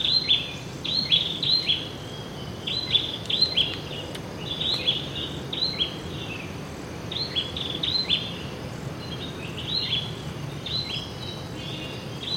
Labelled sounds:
Olive-backed Tailorbird (Orthotomus sepium)
- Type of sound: call
- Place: Bogor Botanical Gardens, Bogor, West Java, Indonesia
- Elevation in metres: 280
- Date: 2015-03-11 07:00